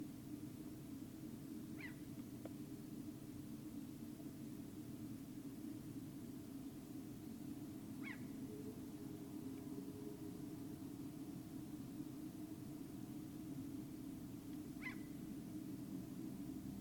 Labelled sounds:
Common Gull (Larus canus)
- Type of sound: nocturnal flight call
- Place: Ireland (near Waterford), Kilkenny, County Kilkenny, Ireland
- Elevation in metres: 40
- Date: 2021-04-04 04:21